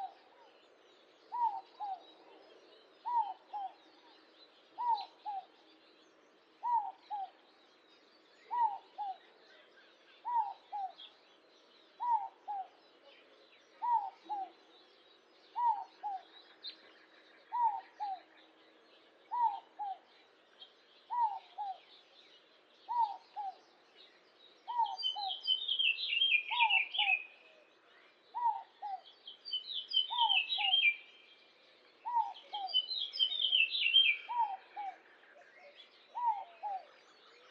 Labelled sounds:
Inca Dove (Columbina inca)
- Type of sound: song